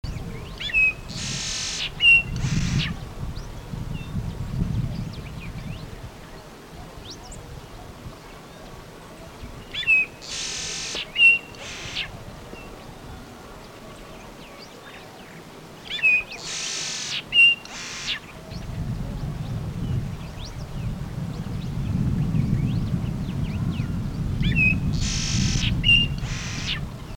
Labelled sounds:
Mourning Sierra Finch (Rhopospina fruticeti)
- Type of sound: song
- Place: Sierra Santa Victoria, Argentina
- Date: 1997-09-26